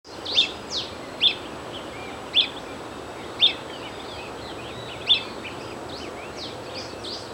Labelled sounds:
Bran-colored Flycatcher (Myiophobus fasciatus)
- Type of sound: call
- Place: 07001 Arroio Santa Bárbara - Pelotas, Rio Grande do Sul, Brazil
- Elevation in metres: 0
- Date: 2006-11-09 07:20